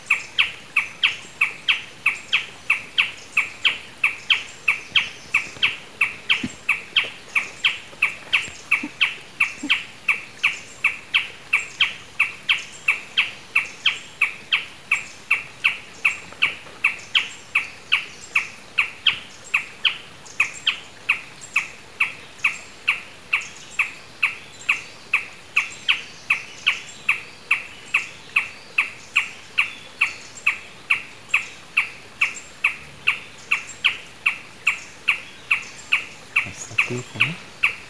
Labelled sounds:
Long-tailed Tapaculo (Scytalopus micropterus)
- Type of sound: song